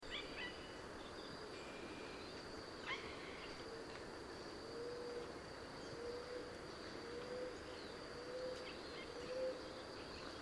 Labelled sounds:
Pacific Emerald Dove (Chalcophaps longirostris)
- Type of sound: song
- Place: Les Grandes Fongeres, Farino, New Caledonia, France
- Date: 2009-07-03